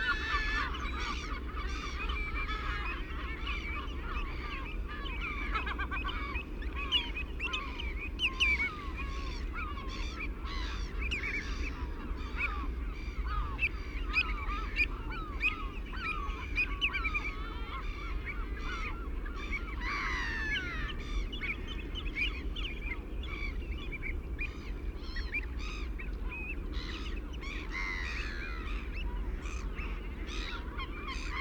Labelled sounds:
Black-headed Gull (Chroicocephalus ridibundus)